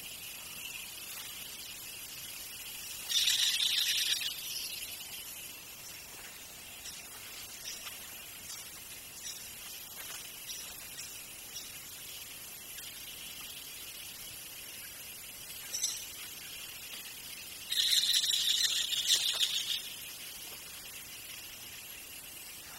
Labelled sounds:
Maroon Woodpecker (Blythipicus rubiginosus)